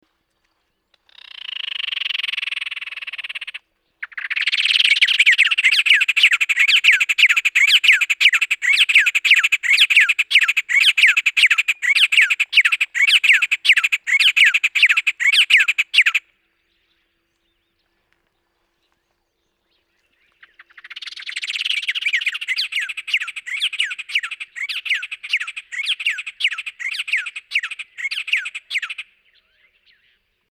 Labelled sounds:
White-rumped Tanager (Cypsnagra hirundinacea)
- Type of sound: song
- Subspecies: hirundinacea
- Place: Pampa de San Lorenzo, Riberalta, Beni, Bolivia
- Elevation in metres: 160
- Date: 2013-08-30 07:45
- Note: calls in response to playback from the same pair as in XC146819